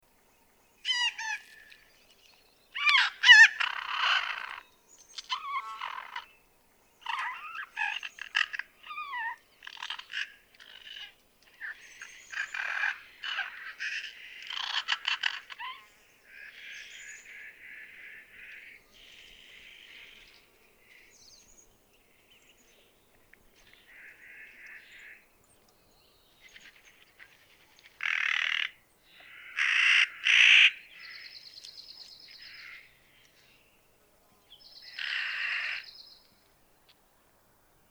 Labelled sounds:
Clark's Nutcracker (Nucifraga columbiana)
- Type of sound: whisper song and calls
- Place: Black Mountain, Conejos Co., Colorado, United States
- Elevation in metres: 3250
- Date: 2012-06-30 07:30
- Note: natural vocalization from a bird that was part of a group of 15-20, feeding on seeding Bristlecone pines. Most of the group was silent, but occasionally a bird would break out into a series of calls like this